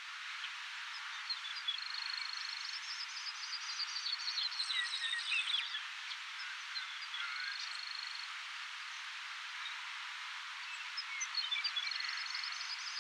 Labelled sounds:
Sprague's Pipit (Anthus spragueii)